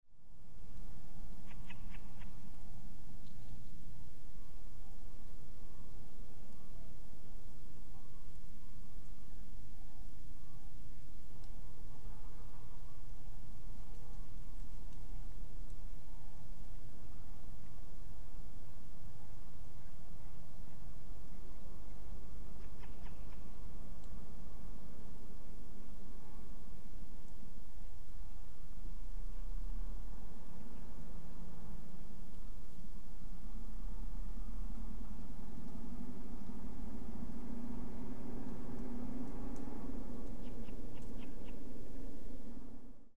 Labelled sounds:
Short-eared Owl (Asio flammeus)
- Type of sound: call, flight call
- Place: Akcja Siemianowka Bird Ringing Station (near Siemianowka), Podlaskie Voivodeship, Poland
- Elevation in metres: 150
- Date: 2020-10-29 17:00